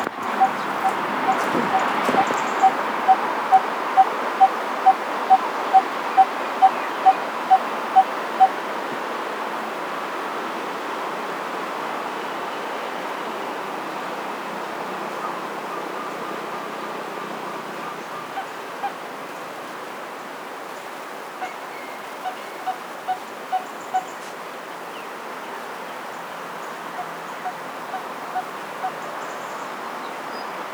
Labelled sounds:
Coppersmith Barbet (Psilopogon haemacephalus)
- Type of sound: call
- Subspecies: indicus
- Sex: male
- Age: adult
- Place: eBird hotspot: Rama IX Park (Suan Luang Rama IX), Thailand
- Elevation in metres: 0
- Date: 2024-02-25 16:00